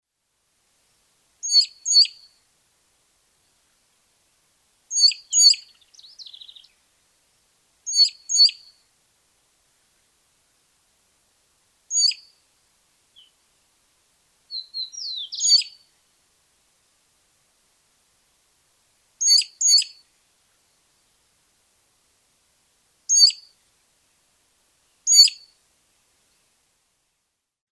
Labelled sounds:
Chiguanco Thrush (Turdus chiguanco)
- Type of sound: alarm call
- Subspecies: anthracinus
- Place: Viila General Belgrano, Cordoba, Argentina
- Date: 2009-09-20